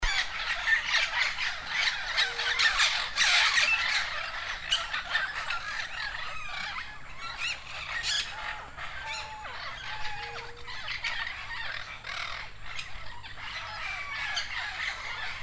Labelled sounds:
Orange-winged Amazon (Amazona amazonica)
- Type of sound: song
- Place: El Remanso, vereda Iquía (Tauramena, Casanare), Colombia
- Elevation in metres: 255
- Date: 2015-05-14 07:48